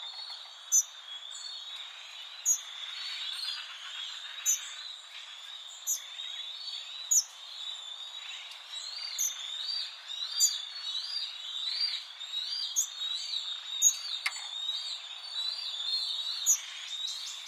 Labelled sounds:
Seychelles Fody (Foudia sechellarum)
- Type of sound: call
- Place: Grand Anse Praslin, Seychelles
- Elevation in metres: 30
- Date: 2017-10-24 09:30